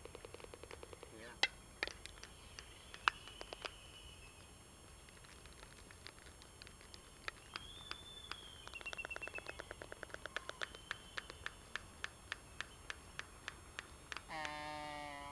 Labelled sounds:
Laysan Albatross (Phoebastria immutabilis)
- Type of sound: call